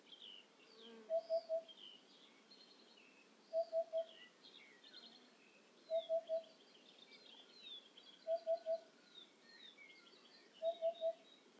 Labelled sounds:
Eurasian Hoopoe (Upupa epops)
- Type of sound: song
- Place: Oder-Spree (near Tauche), Brandenburg, Germany
- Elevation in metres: 70
- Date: 2024-05-04 06:14